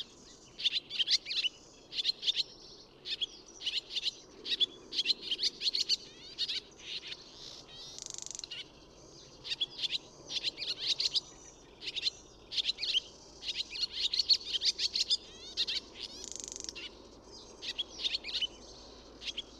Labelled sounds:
Barn Swallow (Hirundo rustica)
- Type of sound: song